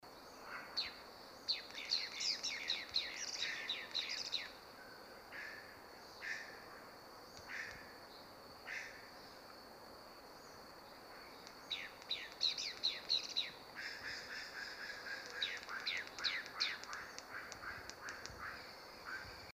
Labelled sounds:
Three-striped Flycatcher (Conopias trivirgatus)
- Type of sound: duo
- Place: Km 2 (Bosque Encantado), RN Bosque Mbaracayú, Paraguay
- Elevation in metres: 200
- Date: 1996-08-16 08:00